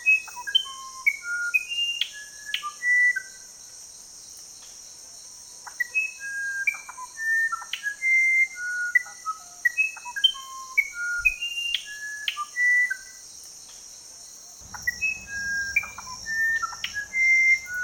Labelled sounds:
Musician Wren (Cyphorhinus arada)
- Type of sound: song